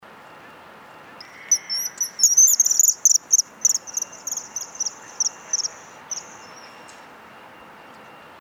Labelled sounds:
Common Kingfisher (Alcedo atthis)
- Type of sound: call, flight call
- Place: Batumi, Adjara, Georgia
- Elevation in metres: 10
- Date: 2014-10-04 06:00
- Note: habitat: pond in urban area behaviour: one birds chasing another